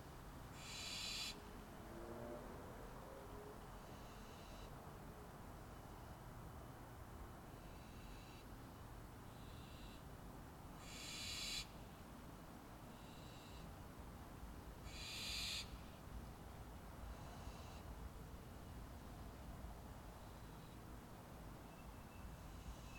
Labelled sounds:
Western Barn Owl (Tyto alba)